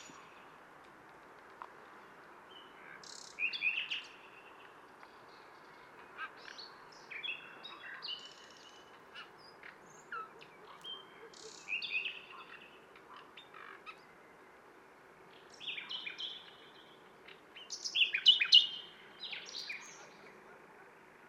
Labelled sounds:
Common Nightingale (Luscinia megarhynchos)
- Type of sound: song